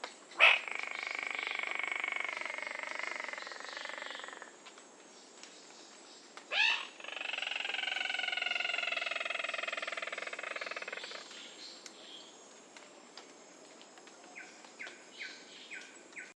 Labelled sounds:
Red-legged Crake (Rallina fasciata)